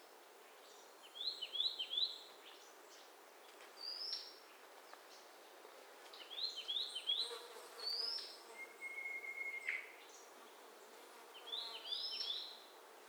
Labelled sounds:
Rufous-capped Babbler (Cyanoderma ruficeps)
- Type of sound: song